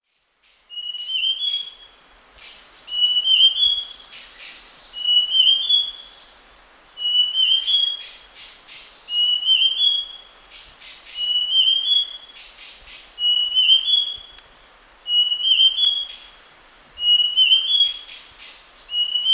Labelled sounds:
Large Niltava (Niltava grandis)
- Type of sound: call, song
- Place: Upper Border Police Checkpoint, Doi Lang, Thailand
- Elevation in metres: 2000
- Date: 2014-12-27 12:45